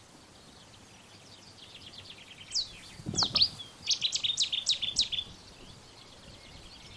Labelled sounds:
Cetti's Warbler (Cettia cetti)
- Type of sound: song
- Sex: male
- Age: adult
- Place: Ménil, Mayenne, Pays de la Loire, France
- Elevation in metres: 70
- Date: 2021-05-29 09:30